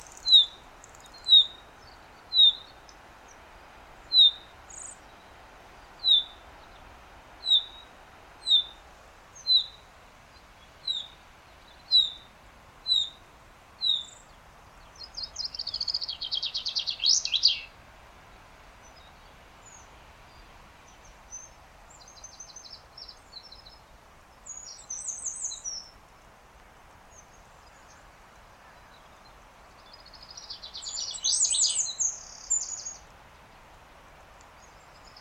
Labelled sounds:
Common Chaffinch (Fringilla coelebs)
- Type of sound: call, song
- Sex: male
- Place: Pinhal da Gelfa (near Vila Praia de Âncora), Caminha, Viana do Castelo, Portugal
- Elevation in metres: 10
- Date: 2024-03-23 11:45